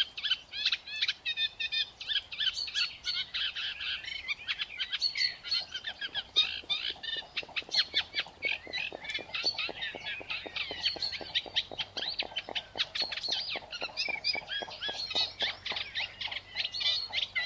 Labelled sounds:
Eurasian Reed Warbler (Acrocephalus scirpaceus)
- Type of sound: song